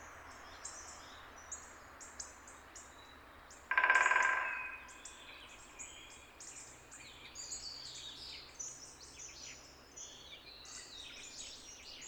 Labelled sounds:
Great Spotted Woodpecker (Dendrocopos major)
- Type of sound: drumming